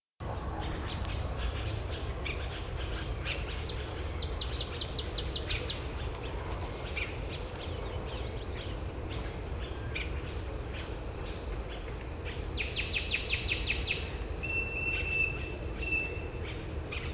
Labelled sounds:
Olive Sparrow (Arremonops rufivirgatus)
- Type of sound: song
- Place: Puente Seco, Coatepec, Veracruz, Mexico
- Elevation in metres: 1200
- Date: 2019-08-03 06:30
- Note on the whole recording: Amplificado 13db. Grabación con celular